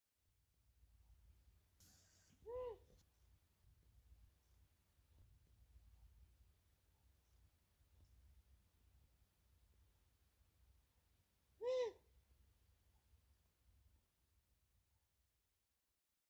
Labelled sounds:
Spotted Eagle-Owl (Bubo africanus)
- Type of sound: call
- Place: City of Matlosana (near Klerksdorp), Southern DC, North West, South Africa
- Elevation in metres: 1300
- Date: 2021-03-18 04:30
- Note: The power just came on at 4 am after loadshedding when I heard this call outside our bedroom window. Just managed to capture two calls on my cellphone. Call sounded strange. After going through Xeno-canto calls, I found the same call recorded by Peter Boesman on XC279883